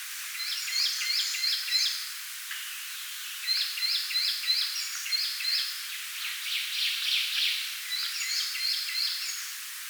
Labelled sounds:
Red-capped Forest Warbler (Artisornis metopias)
- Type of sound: call
- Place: Dibililo camp, Mafwemiro forest, Mpwapwa, Dodoma Region, Tanzania
- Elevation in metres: 1972
- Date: 2019-06-08 17:37